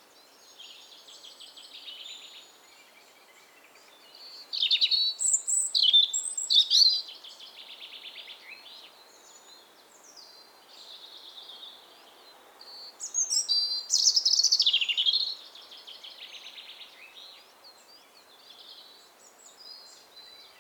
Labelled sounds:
European Robin (Erithacus rubecula)
- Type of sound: song